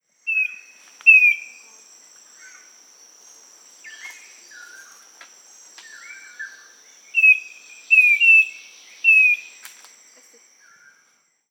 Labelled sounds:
Chestnut-backed Antbird (Poliocrania exsul)
- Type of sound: song
- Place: Mariato District, Veraguas Province, Panama
- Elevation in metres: 130
- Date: 2020-03-13 08:30